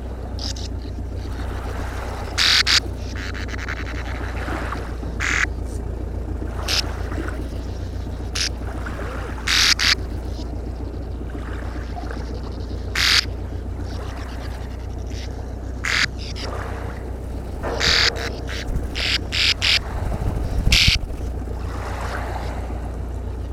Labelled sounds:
Sand Martin (Riparia riparia)